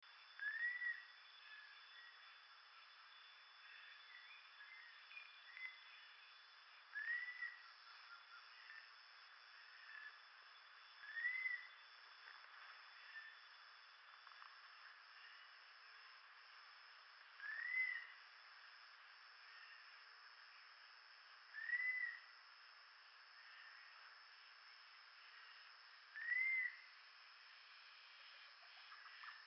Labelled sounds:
Dusky-capped Flycatcher (Myiarchus tuberculifer)
- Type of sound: call
- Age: adult
- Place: Refugio Volcanes, Samaipata, Florida, Santa Cruz Department, Bolivia
- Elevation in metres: 1000
- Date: 2021-11-23 10:28
- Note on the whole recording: seen as distant Myiarchus sp. in the canopy of forest, ID from call, but not seen well enough to get subspecies